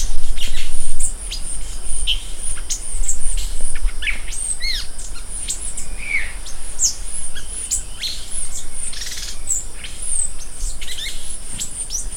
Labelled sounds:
Violaceous Euphonia (Euphonia violacea)
- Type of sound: song